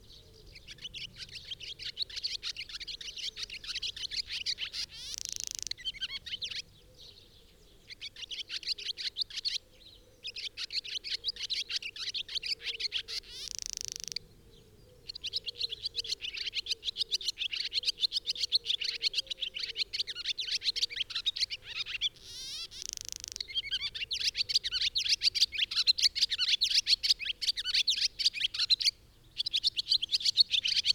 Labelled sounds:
Barn Swallow (Hirundo rustica)
- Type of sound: call, song
- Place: Ryedale District (near Helperthorpe), North Yorkshire, England, United Kingdom
- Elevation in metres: 80
- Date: 2014-07-13 06:46